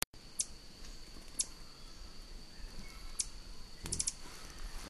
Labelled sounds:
Crowned Woodnymph (Thalurania colombica)
- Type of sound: call
- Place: Santa Cecilia, Serrania de San Lucas, Colombia
- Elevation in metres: 1550
- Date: 2010-01-10 08:30
- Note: Continuation of previous. Female, calling whilst in the hand. ID of species is moot as males have both a violet and green crown in this part of the world